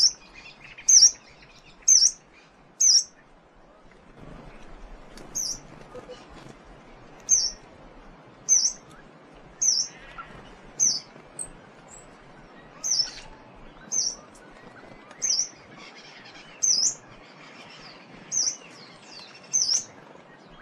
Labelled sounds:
Yellow-browed Warbler (Phylloscopus inornatus)
- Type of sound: call